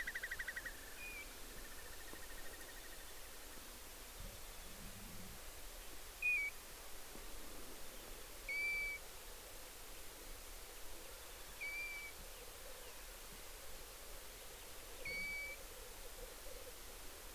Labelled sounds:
European Golden Plover (Pluvialis apricaria)
- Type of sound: call